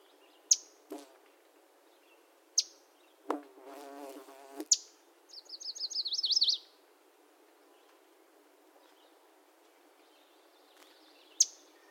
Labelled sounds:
Chestnut-sided Warbler (Setophaga pensylvanica)
- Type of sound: alarm call
- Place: Searsport, ME, United States
- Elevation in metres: 10
- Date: 2010-07-11 07:00
- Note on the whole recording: adult male near fledgling